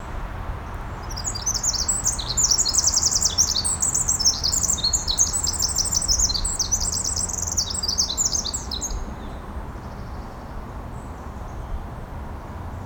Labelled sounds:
Pacific Wren (Troglodytes pacificus)
- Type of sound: song
- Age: adult
- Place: Everett, Snohomish County, Washington, United States
- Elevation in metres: 110
- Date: 2020-02-16 8:38
- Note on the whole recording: Recorded with Voice Record Pro on iPhone7, normalized to -3dB and converted to mp3. Beginning and end trimmed to remove noises by the recordist but otherwise no modifications. Neither the bird nor I changed location during this recording, but each song was quieter and quieter in the delivery. The bird was sitting at the top of a tree stump, about 3 feet off the ground